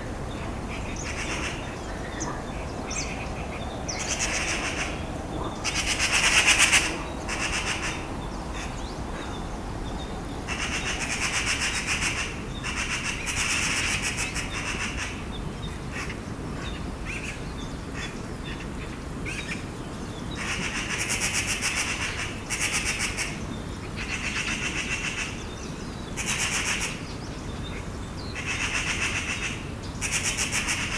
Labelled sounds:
Eurasian Magpie (Pica pica)
- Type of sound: call